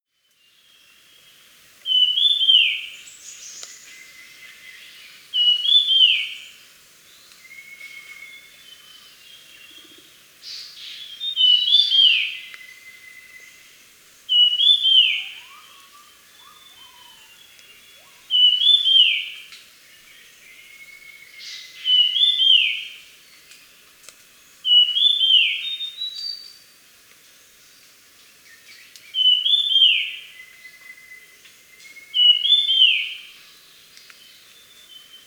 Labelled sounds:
Puff-throated Babbler (Pellorneum ruficeps)
- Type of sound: song
- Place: Khlong Suan, Khlong Saeng Wildlife Sanctuary, Suratthani Province, Thailand
- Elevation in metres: 110
- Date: 2016-01-29 06:30